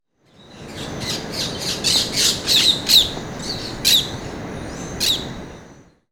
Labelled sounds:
Plain Parakeet (Brotogeris tirica)
- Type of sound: flight call
- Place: Guarau, Peruibe, Sao Paulo, Brazil
- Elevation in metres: 30
- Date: 2021-02-27 10:22